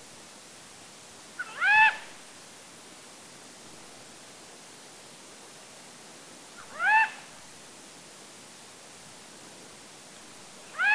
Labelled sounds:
Boreal Owl (Aegolius funereus)
- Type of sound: call